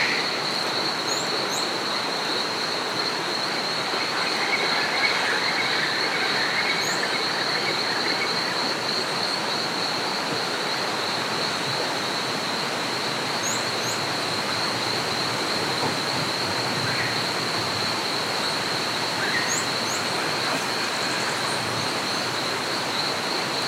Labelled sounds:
Rufous-breasted Hermit (Glaucis hirsutus)